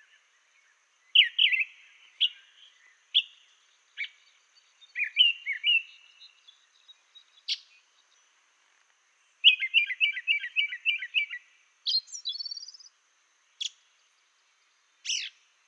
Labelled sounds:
Black Thrush (Turdus infuscatus)
- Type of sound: song